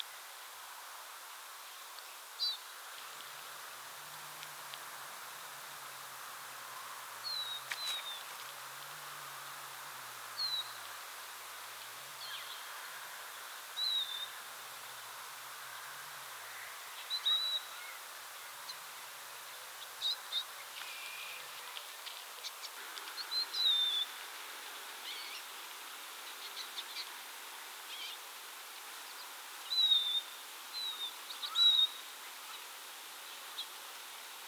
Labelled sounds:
Lesser Goldfinch (Spinus psaltria)
- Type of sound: flight call
- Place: Main St & Spruce St (near Louisville), Boulder County, Colorado, United States
- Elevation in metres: 1600
- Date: 2016-10-10 07:37
- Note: These are the flight calls of several Lesser Goldfinches in the Lake Park Open Space, Boulder County, Colorado, USA